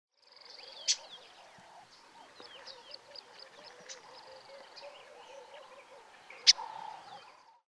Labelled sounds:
Pearl-breasted Swallow (Hirundo dimidiata)
- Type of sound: call
- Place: Tangua river bridge south of Calvinia, Northern Cape, South Africa
- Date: 2017-09-19 15:00